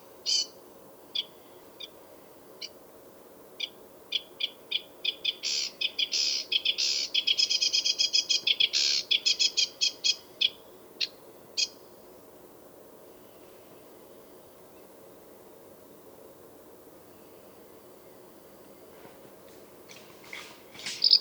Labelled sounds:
Sedge Warbler (Acrocephalus schoenobaenus)